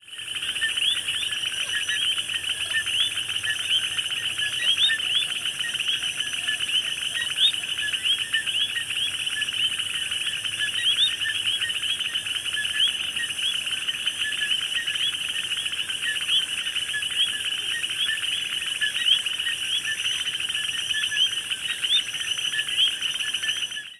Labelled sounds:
Antillean White-lipped Frog (Leptodactylus albilabris)
- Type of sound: advertisement call
- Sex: male
- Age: adult
- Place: Llanos, Llanos, Lajas, Puerto Rico
- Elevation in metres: 10
- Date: 2013-05-20 19:00
- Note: The constant "pip, pip, pip" is the Leptodactylus. The "co-qui" calls are the Eleutherodactylus coqui